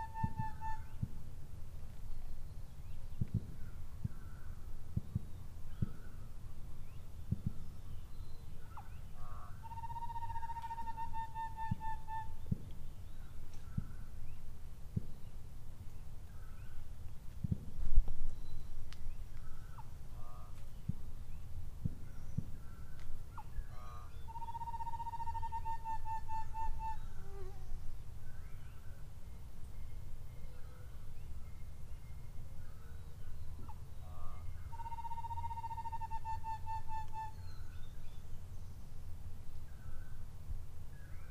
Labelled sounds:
Rufous-and-white Wren (Thryophilus rufalbus)
- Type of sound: song